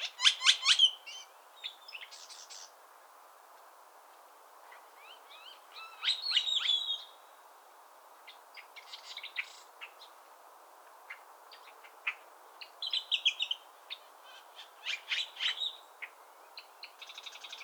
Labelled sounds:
Great-tailed Grackle (Quiscalus mexicanus)